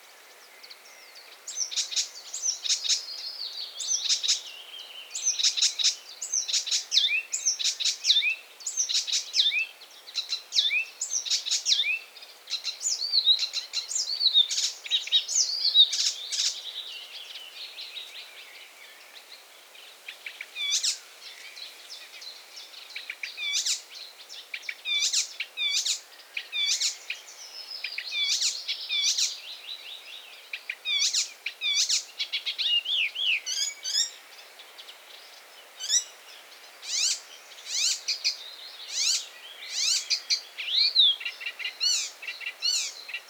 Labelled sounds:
Icterine Warbler (Hippolais icterina)
- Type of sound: song
- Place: Landkreis Vorpommern-Greifswald (near Mesekenhagen), Mecklenburg-Vorpommern, Germany
- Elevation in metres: 10
- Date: 2021-05-22 12:30